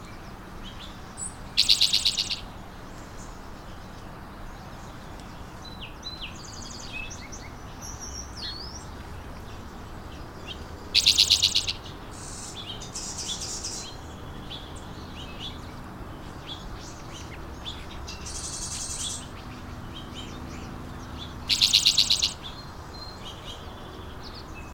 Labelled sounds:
Spotted Towhee (Pipilo maculatus)
- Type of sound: song